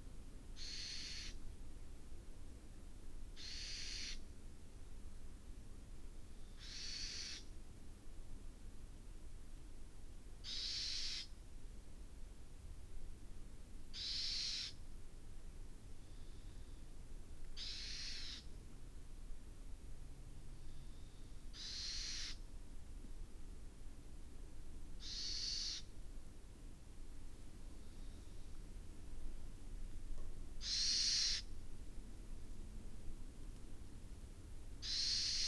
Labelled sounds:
Little Owl (Athene noctua)
- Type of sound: call